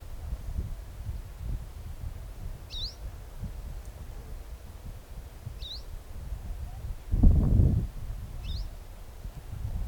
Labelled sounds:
Common Rosefinch (Carpodacus erythrinus)
- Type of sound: call
- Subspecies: erythrinus
- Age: juvenile
- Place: Helgoland, Germany
- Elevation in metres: 10
- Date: 2016-07-22 09:00
- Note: begging/contact call of a juvenile